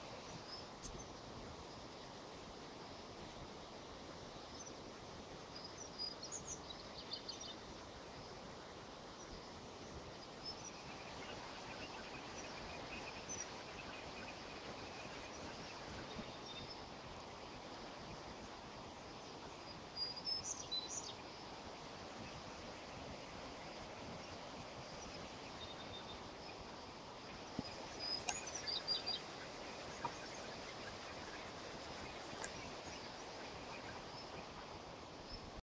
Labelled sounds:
Indian Blue Robin (Larvivora brunnea)